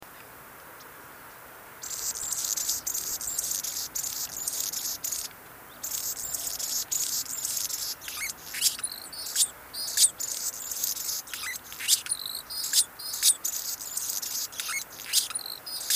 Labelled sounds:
Anna's Hummingbird (Calypte anna)
- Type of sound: song
- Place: Tijuana Slough NWR, trail from south end of 5th street, Imperial Beach, California, United States
- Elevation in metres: 0
- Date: 2018-10-31 08:21